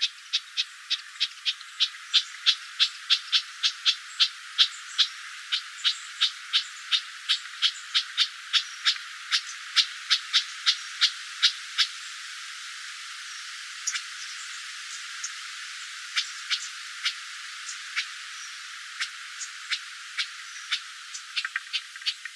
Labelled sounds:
Garden Warbler (Sylvia borin)
- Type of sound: call